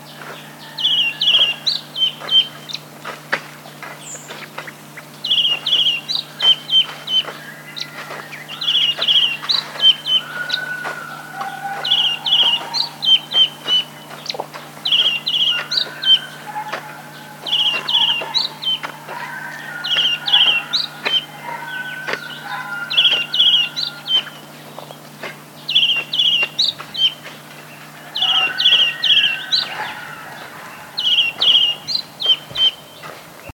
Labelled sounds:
Island Thrush (Turdus poliocephalus)
- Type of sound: song